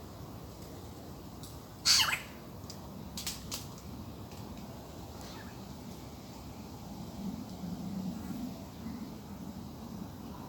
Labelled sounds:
Green Oriole (Oriolus flavocinctus)
- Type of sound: call
- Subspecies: flavocinctus
- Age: adult
- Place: Moth Block (Casuarina Coastal Reserve Land Care Group) (near Tiwi), Darwin Municipality, Northern Territory, Australia
- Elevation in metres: 10
- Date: 2021-09-09 08:28
- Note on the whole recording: contact call (same call given by more distant bird, presumed mate)